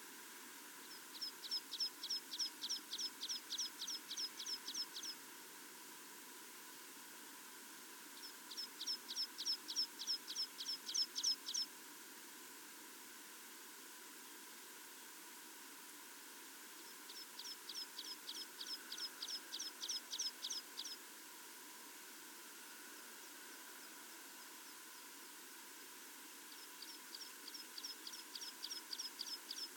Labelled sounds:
Water Pipit (Anthus spinoletta)
- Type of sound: song